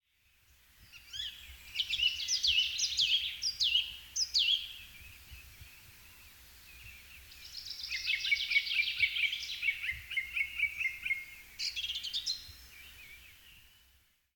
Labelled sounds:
Song Thrush (Turdus philomelos)
- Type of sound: imitation, song
- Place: Arrondissement de Bonneville (near Cordon), Haute-Savoie, Auvergne-Rhône-Alpes, France
- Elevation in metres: 900
- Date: 2024-03-14 11:30